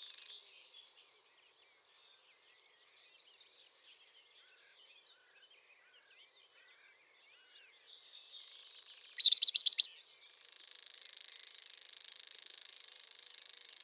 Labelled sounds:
Common Grasshopper Warbler (Locustella naevia)